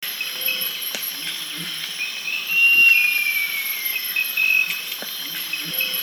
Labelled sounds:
Great Jacamar (Jacamerops aureus)
- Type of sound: song
- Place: Purus River, Boca do Acre, State of Amazonas, Brazil
- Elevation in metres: 150
- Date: 2017-06-24 08:30
- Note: FCF02157 - Fonoteca Casa da Floresta